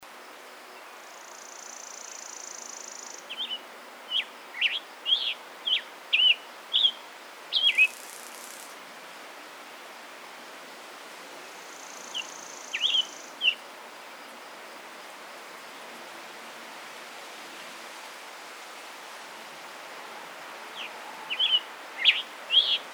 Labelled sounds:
Scarlet Tanager (Piranga olivacea)
- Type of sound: song
- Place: Wildcat Mountain WMA, Morris Co, NJ, United States
- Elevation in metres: 280
- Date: 2012-05-11 14:50
- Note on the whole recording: Natural song from an adult male (same as in XC101627) that was 5-6m up in short ridgetop hickory woodland. Not moving much, and singing leisurely. Some wind